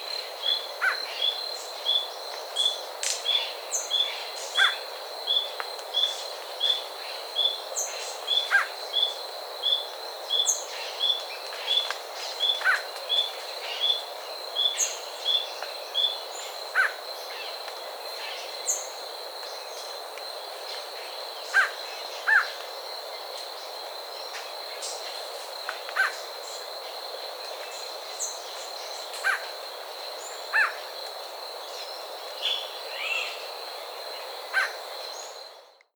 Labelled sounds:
Bar-crested Antshrike (Thamnophilus multistriatus)
- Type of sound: call
- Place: Santuario de Flora y Fauna Otún-Quimbaya, Pereira, Risaralda, Colombia
- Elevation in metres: 1700
- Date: 2018-11-11 07:00